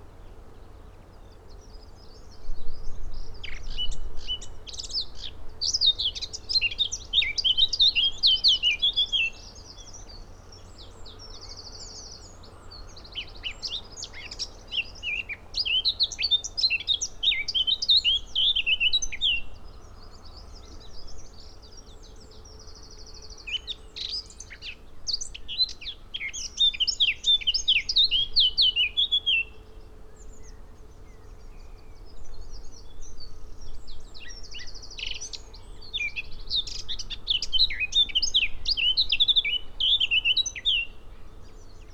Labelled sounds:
Eurasian Blackcap (Sylvia atricapilla)
- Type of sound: song